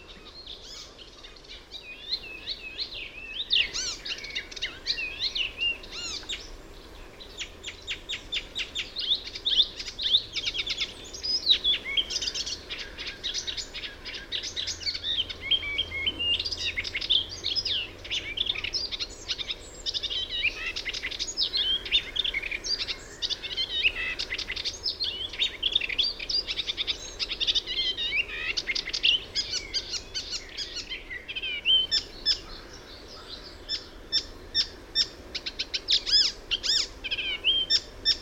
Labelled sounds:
Icterine Warbler (Hippolais icterina)
- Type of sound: song